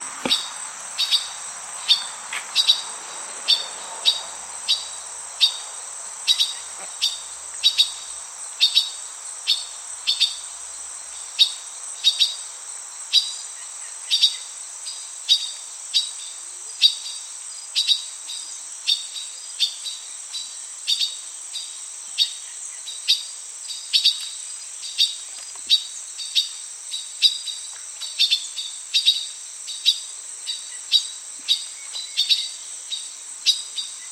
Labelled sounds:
Silver-beaked Tanager (Ramphocelus carbo)
- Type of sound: call
- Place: Montsinéry-Tonnegrande, Rivière des Cascades, French Guiana
- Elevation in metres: 10
- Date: 2018-05-20 18:00